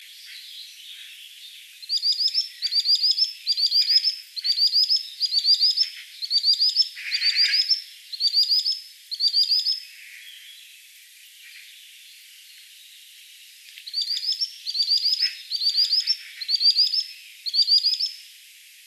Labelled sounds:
Common Sandpiper (Actitis hypoleucos)
- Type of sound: song
- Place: Vitsiälä, Hauho, Finland
- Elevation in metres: 80
- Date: 2016-05-26 06:00